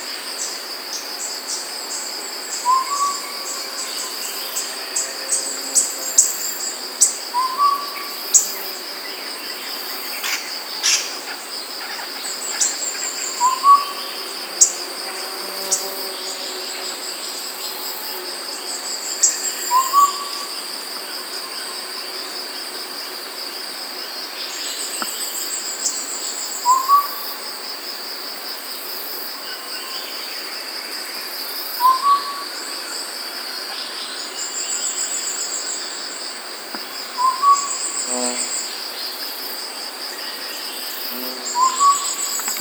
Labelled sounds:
Sunda Scimitar Babbler (Pomatorhinus bornensis)
- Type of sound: song